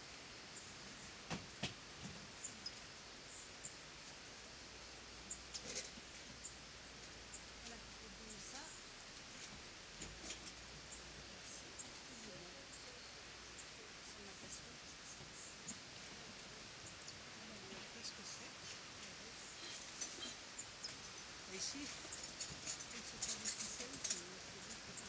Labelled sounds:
Mediterranean Flycatcher (Muscicapa tyrrhenica)
- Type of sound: call